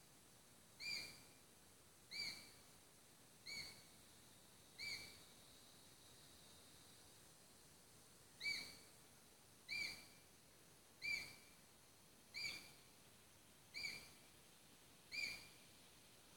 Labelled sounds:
Crested Eagle (Morphnus guianensis)